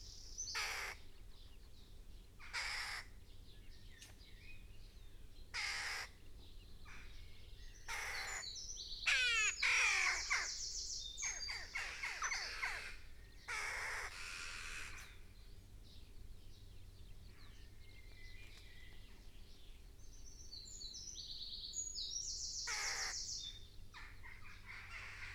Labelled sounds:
Western Jackdaw (Coloeus monedula)
- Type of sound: call